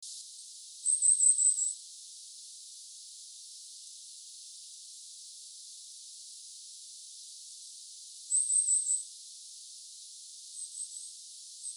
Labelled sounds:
Goldcrest (Regulus regulus)
- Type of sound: call
- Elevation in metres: 500
- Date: 2016-10-29 09:30
- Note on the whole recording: "contact call" -- in mixed forest - sound was trapped